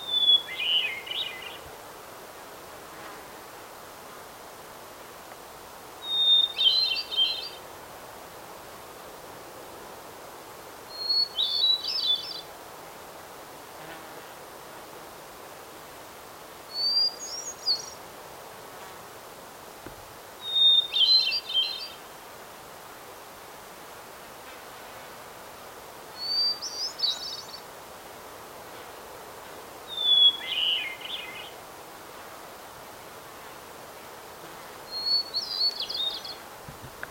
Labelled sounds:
Hermit Thrush (Catharus guttatus)
- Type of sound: song